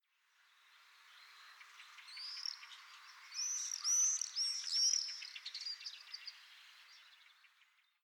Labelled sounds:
Common Swift (Apus apus)
- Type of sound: flight call
- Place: Baix Camp (near Riudecols), Tarragona, Catalunya, Spain
- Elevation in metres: 320
- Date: 2020-04-16 21:00